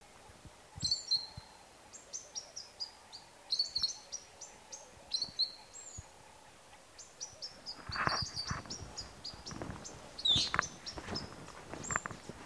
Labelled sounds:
Meyer's Parrot (Poicephalus meyeri)
- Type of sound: call
- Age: adult
- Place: Blouberg Local Municipality (near Tokio), Central, Limpopo, South Africa
- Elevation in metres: 650
- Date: 2021-05-20 07:30
- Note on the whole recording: Two or three birds calling in a tall Leadwood Tree